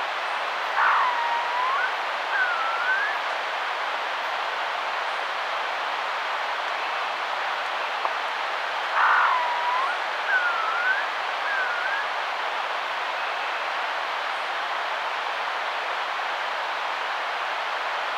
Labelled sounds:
Javan Frogmouth (Batrachostomus javensis)
- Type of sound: call